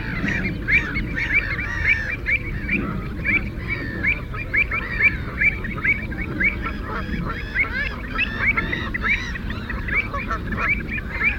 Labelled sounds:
Pied Avocet (Recurvirostra avosetta)